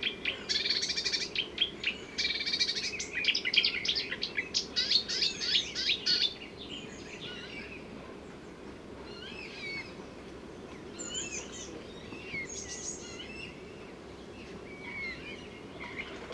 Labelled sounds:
Marsh Warbler (Acrocephalus palustris)
- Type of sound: song